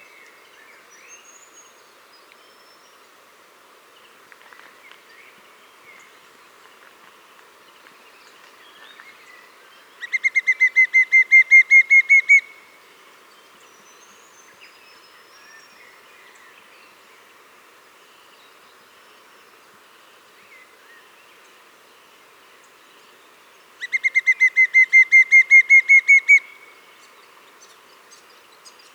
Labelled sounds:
Pallid Cuckoo (Cacomantis pallidus)
- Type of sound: song